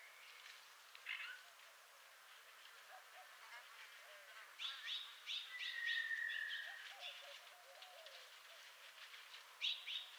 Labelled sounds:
Montezuma Quail (Cyrtonyx montezumae)
- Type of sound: duet